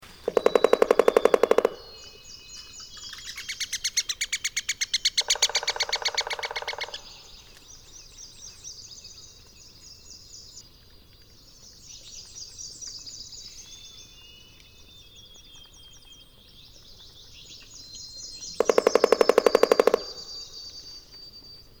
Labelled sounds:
American Three-toed Woodpecker (Picoides dorsalis)
- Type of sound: call
- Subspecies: bacatus
- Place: Square Lake Bog, Aroostook Co., Maine, United States
- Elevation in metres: 190
- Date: 2011-05-30 07:10
- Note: natural sound; drums from a male bird and calls from a female. The faint drum in the background is from a Black-backed Woodpecker